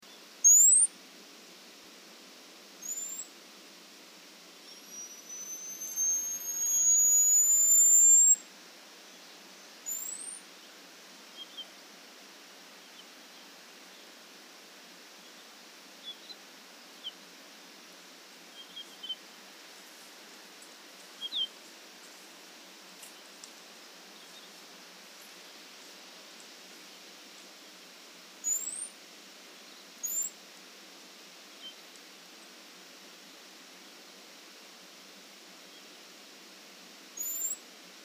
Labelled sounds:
Barred Fruiteater (Pipreola arcuata)
- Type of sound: call, song
- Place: Puente Carrizales area, Satipo Road, Junin, Peru
- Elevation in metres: 3300
- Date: 2009-11-25 10:00